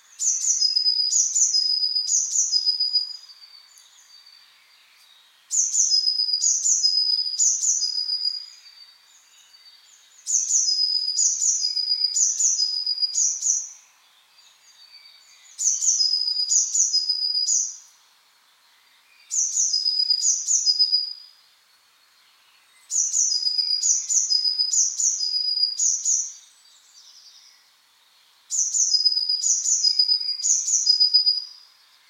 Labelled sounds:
Eurasian Blue Tit (Cyanistes caeruleus)
- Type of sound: song